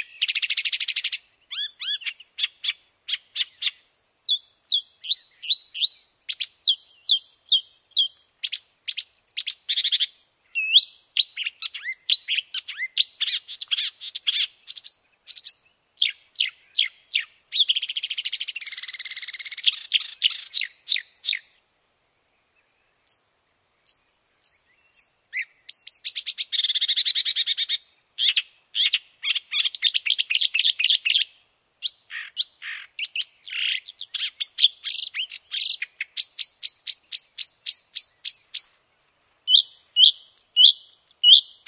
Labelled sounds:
Marsh Warbler (Acrocephalus palustris)